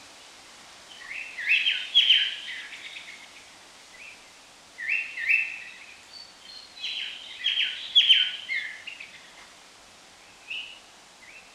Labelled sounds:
Yellow-tinted Honeyeater (Ptilotula flavescens)
- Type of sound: dawn song